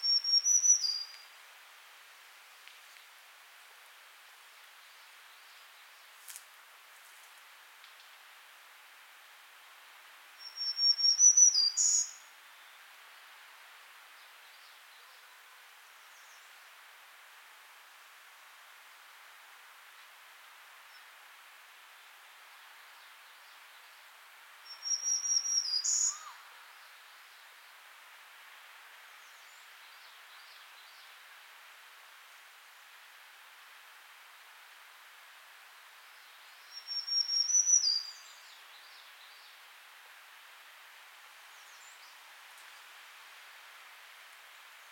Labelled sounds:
Black-throated Green Warbler (Setophaga virens)
- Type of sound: song